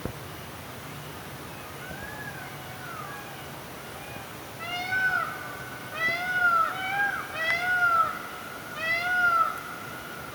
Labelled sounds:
Indian Peafowl (Pavo cristatus)
- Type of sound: song
- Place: 金門山西水庫, Taiwan
- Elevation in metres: 20
- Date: 2018-04-29 18:53
- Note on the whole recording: Dusk chorus of the peacocks, an introduced species that have established a wild population on Kinmen Island. The final note before the trash truck's alarm music sounded quite funny